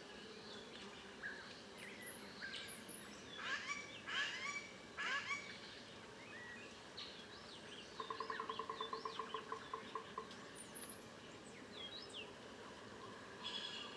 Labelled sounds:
Golden-cheeked Woodpecker (Melanerpes chrysogenys)